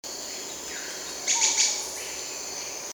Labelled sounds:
Rufous-rumped Foliage-gleaner (Philydor erythrocercum)
- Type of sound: call
- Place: Ariquemes, Rondônia. 25km north of town, Brazil
- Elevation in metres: 110
- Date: 2003-04-01 07:23
- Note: terra firme forest fragment